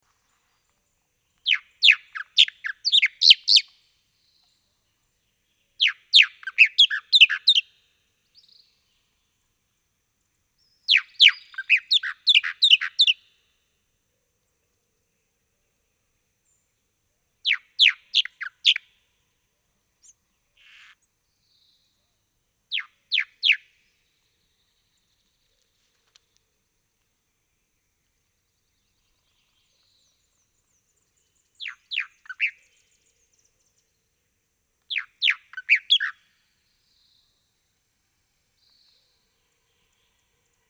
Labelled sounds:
Bahama Mockingbird (Mimus gundlachii)
- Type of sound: song
- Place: The Y, South Abaco, Bahamas
- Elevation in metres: 10
- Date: 2016-05-19 09:10
- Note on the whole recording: songs from one of a pair, sitting fairly high in a tall pine in open pine forest